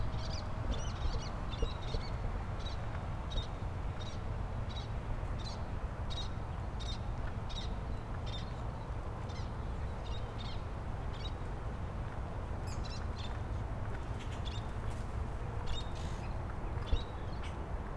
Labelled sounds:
Least Tern (Sternula antillarum)
- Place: Boca Raton, Palm Beach County, Florida, United States
- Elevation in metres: 0
- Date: 2022-04-27 08:30